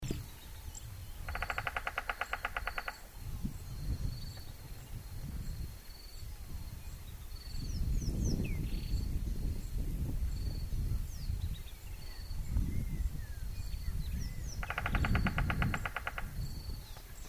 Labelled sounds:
Bearded Woodpecker (Chloropicus namaquus)
- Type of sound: drumming
- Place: Xugana Island, Okavango Delta, Botswana
- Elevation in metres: 1000
- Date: 2011-03-20 10:05